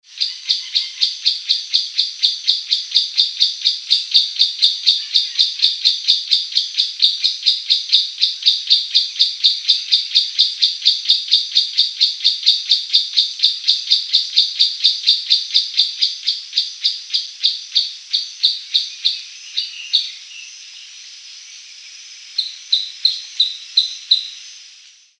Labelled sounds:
Plain-winged Woodcreeper (Dendrocincla turdina)
- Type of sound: song
- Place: Yacutinga Lodge, Misiones, Argentina
- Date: 2003-03-20